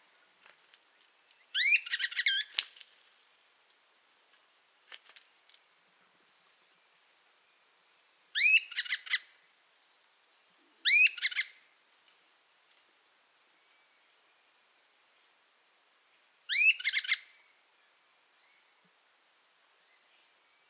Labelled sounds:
Nutting's Flycatcher (Myiarchus nuttingi)
- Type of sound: call